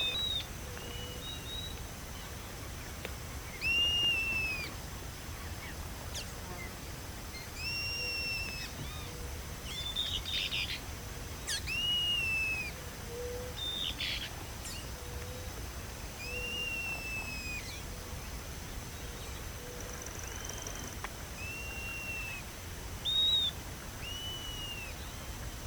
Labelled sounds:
Southern Beardless Tyrannulet (Camptostoma obsoletum)